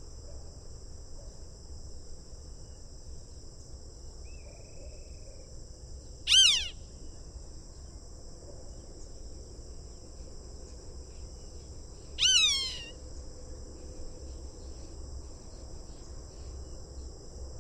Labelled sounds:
Roadside Hawk (Rupornis magnirostris)
- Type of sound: call